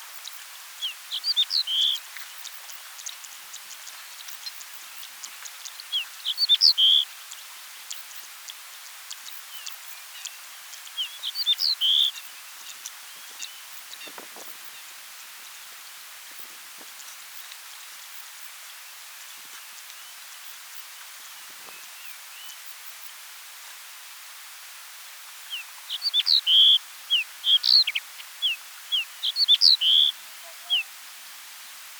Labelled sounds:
Pied Bush Chat (Saxicola caprata)
- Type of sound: song
- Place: Horton Plains, Sri Lanka
- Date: 2022-03-08 08:29
- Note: Very windy conditions. Last bout of song while in flight. One of the two individual in my recording from 0827